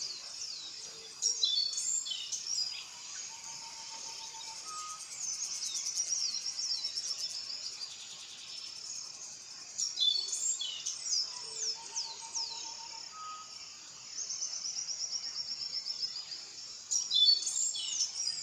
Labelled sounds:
Orange-billed Nightingale-Thrush (Catharus aurantiirostris)
- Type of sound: song